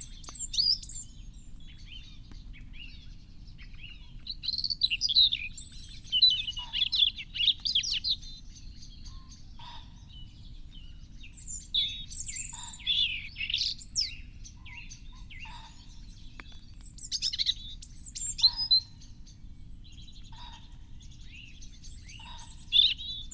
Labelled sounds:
European Robin (Erithacus rubecula)
- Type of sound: song